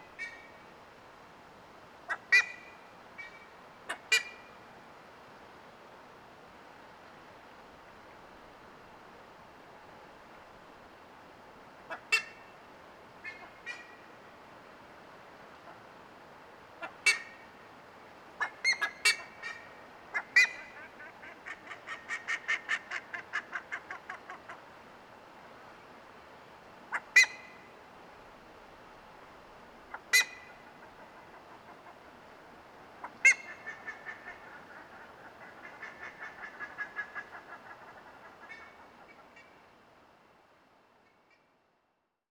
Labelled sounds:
Black-faced Ibis (Theristicus melanopis)